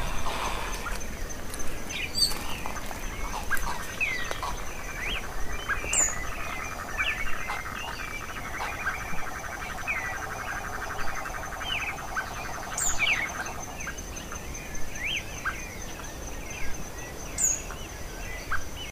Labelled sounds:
Greater Ani (Crotophaga major)
- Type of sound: call